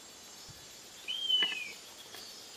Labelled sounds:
Grey-lined Hawk (Buteo nitidus)
- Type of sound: song
- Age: adult
- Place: Sinop, Mato Grosso, Estrada Clotilde, Brazil
- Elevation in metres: 380
- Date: 2022-09-21 10:30
- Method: in the hand